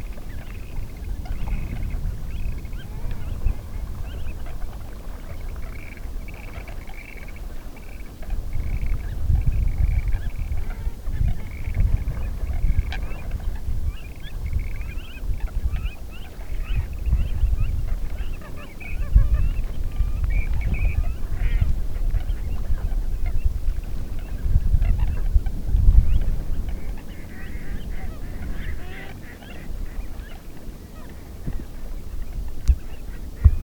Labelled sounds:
American Coot (Fulica americana)
- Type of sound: call